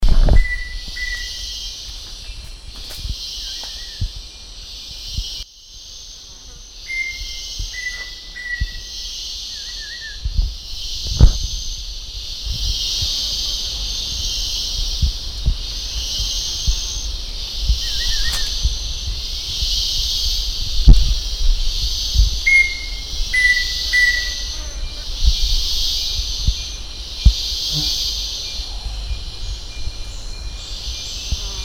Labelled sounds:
Black-faced Antthrush (Formicarius analis)
- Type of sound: song
- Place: El Ceibo Station, Braulio Carrillo National Park, Costa Rica
- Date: 2009-06-12